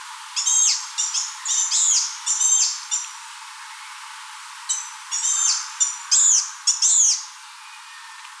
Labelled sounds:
Blue-grey Gnatcatcher (Polioptila caerulea)
- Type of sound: song
- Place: Hawkins Road, Burlington County, NJ, United States
- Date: 1998-04-30
- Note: songs